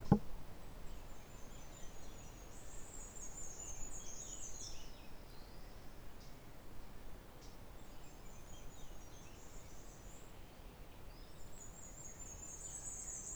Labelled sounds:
Goldcrest (Regulus regulus)
- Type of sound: song
- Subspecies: sanctaemariae
- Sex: male
- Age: adult
- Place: Barreiro da Faneca, Vila do Porto, Azores, Portugal
- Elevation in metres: 220
- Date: 2023-04-30 14:23